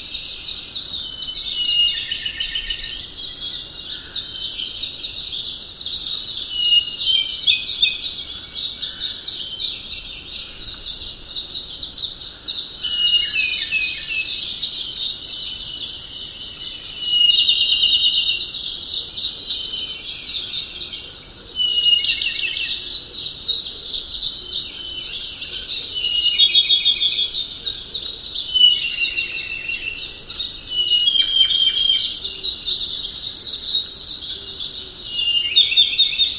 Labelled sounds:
Ryukyu Robin (Larvivora komadori)